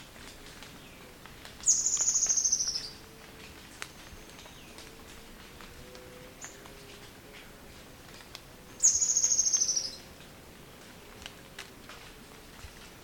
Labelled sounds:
Ornate Stipplethroat (Epinecrophylla ornata)
- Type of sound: song
- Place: Canaã dos Carajás, State of Pará, Brazil
- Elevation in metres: 600
- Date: 2022-03-19 07:30